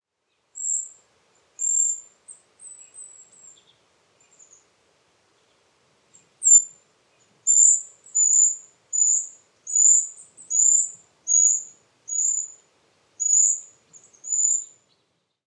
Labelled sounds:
Eurasian Treecreeper (Certhia familiaris)
- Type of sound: call
- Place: Norum, Robertsfors Ö, Robertsfors Municipality, Västerbottens län, Sweden
- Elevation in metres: 0
- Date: 2023-10-17 13:00
- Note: SNR 44dB (ISO/ITU)